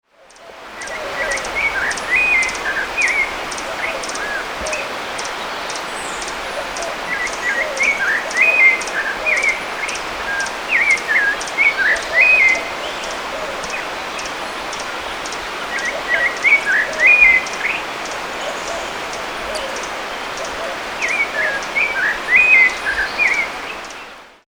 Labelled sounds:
Clay-colored Thrush (Turdus grayi)
- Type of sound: song
- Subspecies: megas
- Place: Cusuco National Park, Honduras
- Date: 2014-06-10 09:00
- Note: From a disturbed patch in the forest